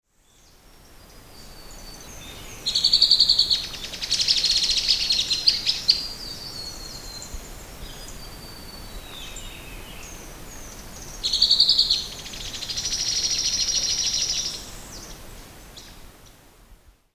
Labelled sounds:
Greenish Tyrannulet (Phyllomyias virescens)
- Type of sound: song
- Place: Campo Belo do Sul - Santa Catarina State, Brazil
- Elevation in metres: 1017
- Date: 2012-09-05 07:13